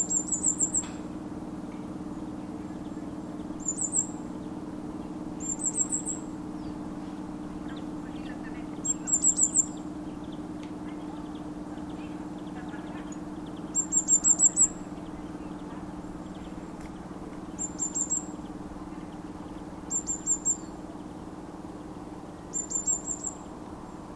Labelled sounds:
Common Firecrest (Regulus ignicapilla)
- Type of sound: call